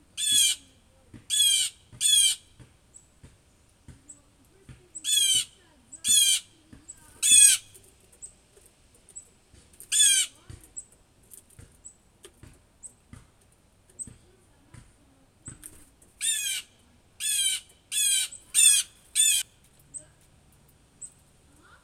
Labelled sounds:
Blue Jay (Cyanocitta cristata)